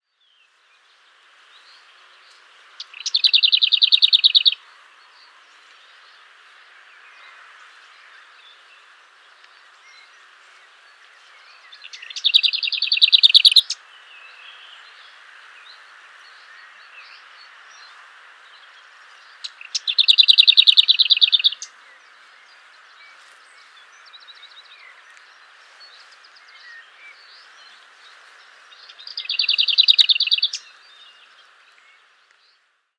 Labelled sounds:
Lesser Whitethroat (Curruca curruca)
- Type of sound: song
- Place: Arrondissement de Mamers (near Connerré), Sarthe, Pays de la Loire, France
- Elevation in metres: 60
- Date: 2022-05-15 10:30